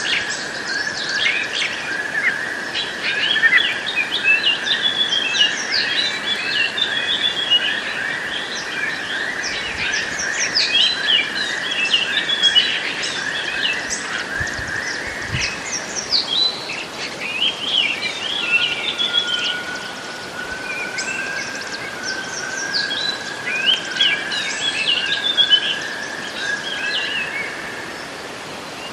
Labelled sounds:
Rufous-throated Partridge (Arborophila rufogularis)
- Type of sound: song